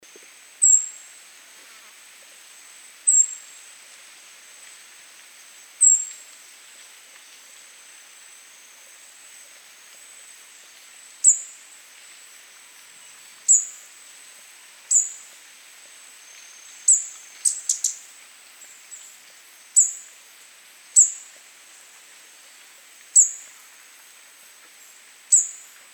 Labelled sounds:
Orange-bellied Flowerpecker (Dicaeum trigonostigma)
- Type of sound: call
- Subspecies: trigonostigma
- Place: North Siberut, Kepulauan Mentawai, West Sumatra, Indonesia
- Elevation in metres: 50
- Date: 2019-08-23 10:34